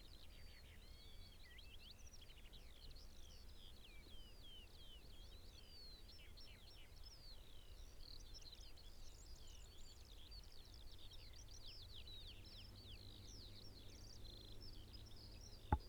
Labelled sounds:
Eurasian Skylark (Alauda arvensis)
- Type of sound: song